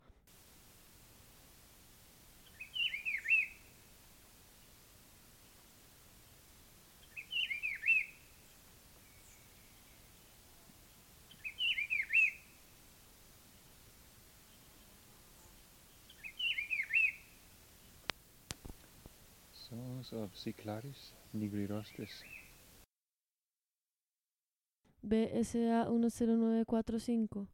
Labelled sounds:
Black-billed Peppershrike (Cyclarhis nigrirostris)
- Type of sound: song
- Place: Nariño, Ricaurte, Reserva Natural La Planada, Al sur de Ricaurte, Colombia
- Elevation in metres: 1800
- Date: 1992-06-21